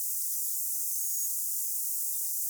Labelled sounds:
Cedar Waxwing (Bombycilla cedrorum)
- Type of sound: call
- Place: Tres de Mayo, Emiliano Zapata, Morelos, Mexico
- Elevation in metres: 1500
- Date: 2021-01-24 07:00
- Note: mic parabólico MA1Len 13" en Tascam dr 40X